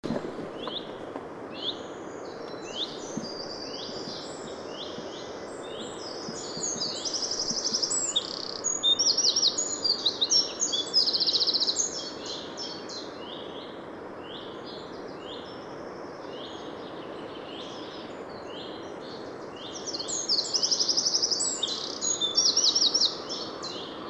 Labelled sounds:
Eurasian Wren (Troglodytes troglodytes)
- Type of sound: song
- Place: Bomenland, Vlieland, Netherlands
- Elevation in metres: 0
- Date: 2010-05-05 6:50